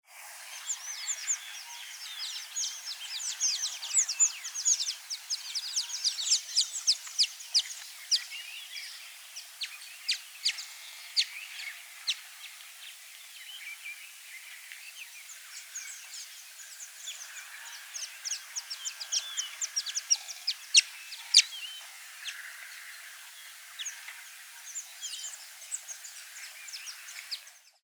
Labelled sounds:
Speckled Mousebird (Colius striatus)
- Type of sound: call, song
- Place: Ngorongoro Conservation Area (crater rim), Arusha, Tanzania
- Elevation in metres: 2200
- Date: 2011-11-13 06:40
- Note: Group of five individuals giving various vocalizations while foraging in small trees and bushes in an open area